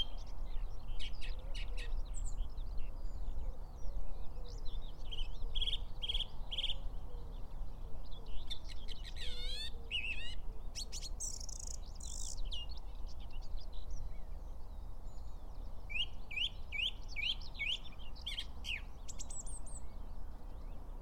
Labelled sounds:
Song Thrush (Turdus philomelos)
- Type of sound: song